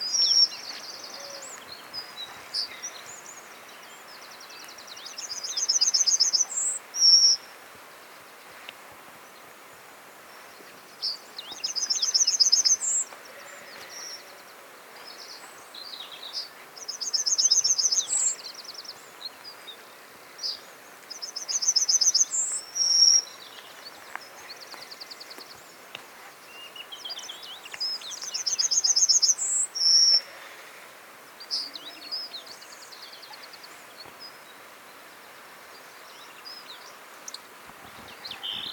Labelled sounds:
Yellowhammer (Emberiza citrinella)